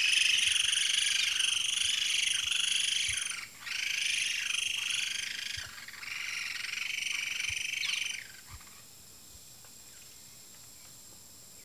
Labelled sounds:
White-eared Jacamar (Galbalcyrhynchus leucotis)
- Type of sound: song